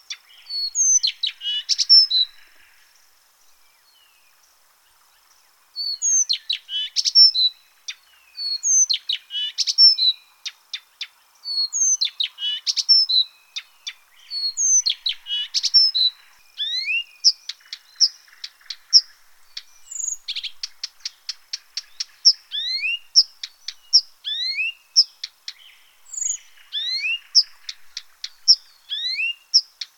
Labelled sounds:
Blyth's Reed Warbler (Acrocephalus dumetorum)